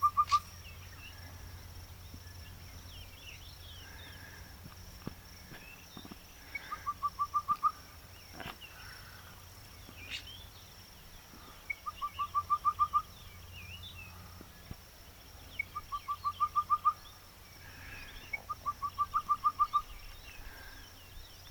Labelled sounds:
Olive Bushshrike (Chlorophoneus olivaceus)
- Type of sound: song